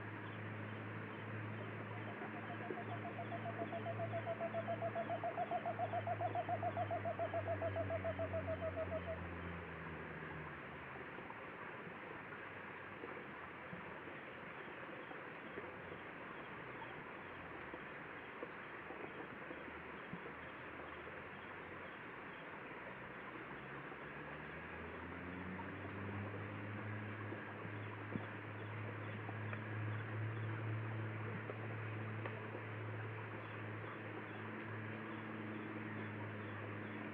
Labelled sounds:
Cloud-forest Screech Owl (Megascops marshalli)
- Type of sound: song
- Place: Oxapampa, Pasco, Peru
- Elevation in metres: 2600
- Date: 2015-06-08 22:00
- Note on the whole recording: Bird didn't start calling until 21:40. Responded well, initially perching 3 meters about ground. Eventually moved higher into the trees, but continued to be vocal for the next two hours. Two different song types recorded over two hour period